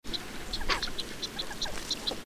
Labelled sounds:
Northern Shoveler (Spatula clypeata)
- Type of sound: call
- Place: Nowy Złaków, Łowicz County, Łódź Voivodeship, Poland
- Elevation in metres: 80
- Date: 2014-04-13 17:00